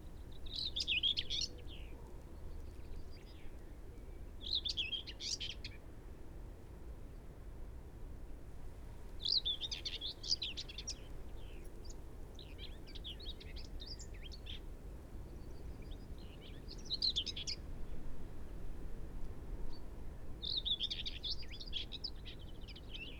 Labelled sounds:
Common Whitethroat (Curruca communis)
- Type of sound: song